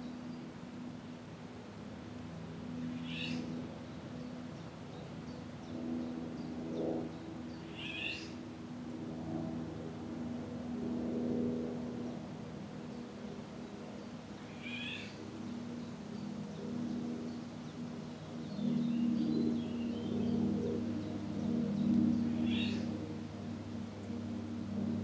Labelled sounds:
Eurasian Golden Oriole (Oriolus oriolus)
- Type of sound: call